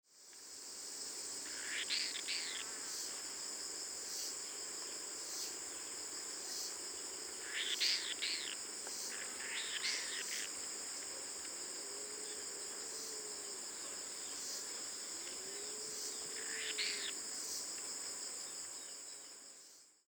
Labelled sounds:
Blue-and-white Kingfisher (Todiramphus diops)
- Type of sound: begging call
- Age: juvenile
- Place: Lolobata National Park, Binagara Halmahera, Indonesia
- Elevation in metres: 190
- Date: 2015-01-06 09:10